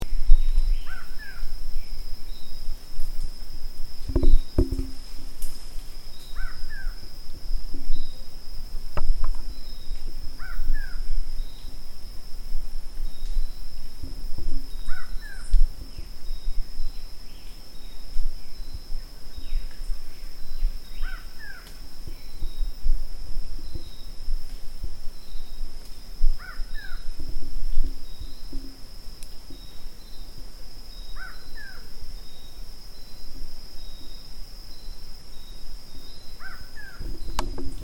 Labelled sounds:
Black-crowned Antshrike (Thamnophilus atrinucha)
- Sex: female
- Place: Sabanalarga, Antioquia, Colombia
- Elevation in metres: 1000
- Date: 2017-06-14 17:30
- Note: Same pair as XC403247. In this case mainly female doing alarm calls